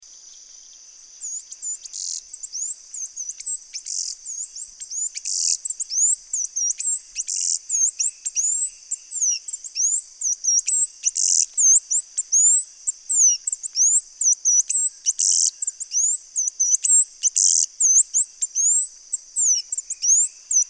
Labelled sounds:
Yellow-shouldered Grosbeak (Parkerthraustes humeralis)
- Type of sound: call, song
- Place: Miazi, Zamora-Chinchipe, Ecuador
- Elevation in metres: 940
- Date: 2011-08-14 16:50
- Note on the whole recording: response to playback; the bird would intersperse a long song series with the high-pitched trilled calls